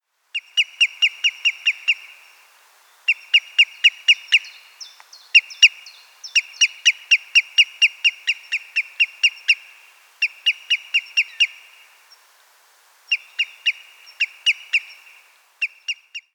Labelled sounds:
Common Greenshank (Tringa nebularia)
- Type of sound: alarm call
- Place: Levanger, Nord-Trøndelag, Norway
- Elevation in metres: 280
- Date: 2015-06-25 12:00